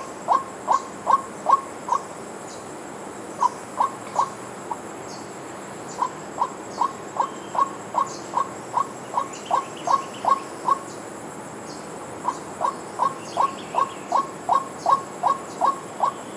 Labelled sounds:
White-breasted Waterhen (Amaurornis phoenicurus)
- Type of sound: call